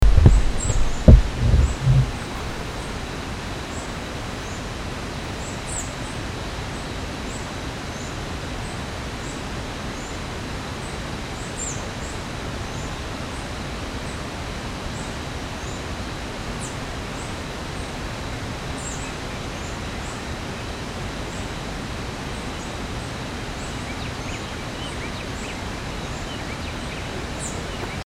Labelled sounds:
Whiskered Wren (Pheugopedius mystacalis)
- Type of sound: call
- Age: adult
- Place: Villamaría, Caldas, Colombia
- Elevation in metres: 1900
- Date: 2022-11-22 06:30